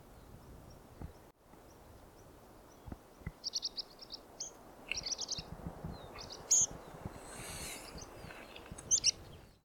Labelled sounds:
Tree Pipit (Anthus trivialis)
- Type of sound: flight call
- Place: Dursey Island, County Cork, Ireland
- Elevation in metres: 130
- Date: 2021-10-10 09:26
- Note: Two calls given in flight from a migrant Tree Pipit as it was harassed by Meadow Pipits. The first call is much more subdued, and not as typical as the 'full' call given soon afterwards. Noise reduction, modest amplification and high pass filter below 600Hz all applied, otherwise the recording is unaltered